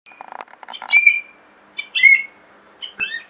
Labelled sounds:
White-throated Woodcreeper (Xiphocolaptes albicollis)
- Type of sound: song
- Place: Iguaçu National Park, Paraná State, Brazil
- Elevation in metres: 240
- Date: 2017-09-21 13:38